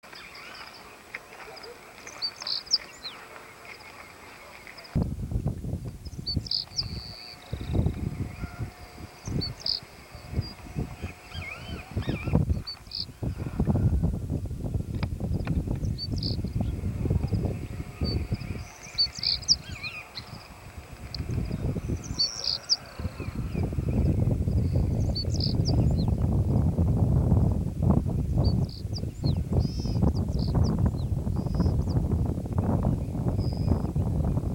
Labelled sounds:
Hellmayr's Pipit (Anthus hellmayri)
- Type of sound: song
- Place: Brazil Dunas, área de proteção ambiental, Las Acácias - Pelotas, Rio Grande do Sul, Brazil
- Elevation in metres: 0
- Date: 2007-12-02 07:51